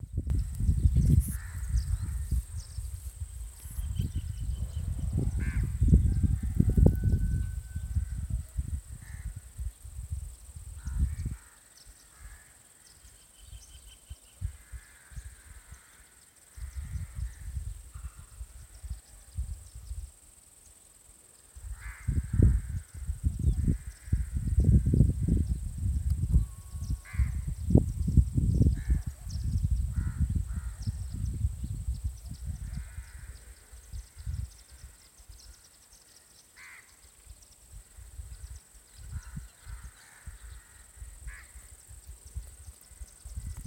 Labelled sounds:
Indian Silverbill (Euodice malabarica)
- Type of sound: call
- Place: Kadapa, Andhra Pradesh, India
- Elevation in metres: 160
- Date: 2019-06-01 18:00
- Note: A flock was preparing to roost by a thicket and started calling as they felt my presence